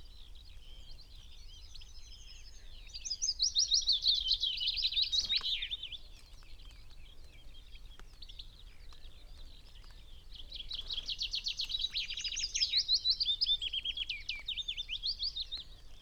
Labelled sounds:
Willow Warbler (Phylloscopus trochilus)
- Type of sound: song